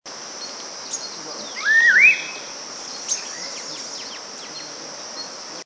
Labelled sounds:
Assam Laughingthrush (Trochalopteron chrysopterum)
- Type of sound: song
- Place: Mindat, Chin State, Myanmar
- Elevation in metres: 2500
- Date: 2018-04-04 11:00